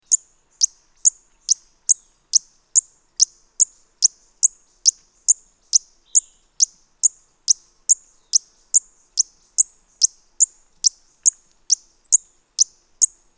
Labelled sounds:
Lesser Violetear (Colibri cyanotus)
- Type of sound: song
- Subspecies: cabanidis
- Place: Providencia Road, Cerro de la Muerte, San Jose, Costa Rica
- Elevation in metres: 2700
- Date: 2011-02-06 10:00